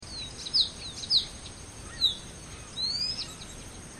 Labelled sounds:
Yellow-winged Blackbird (Agelasticus thilius)
- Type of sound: song
- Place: Banhado do Maçarico region, Rio Grande, Rio Grande do Sul, Brazil
- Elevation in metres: 3
- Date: 2011-12-13 13:00
- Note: In bulrush marsh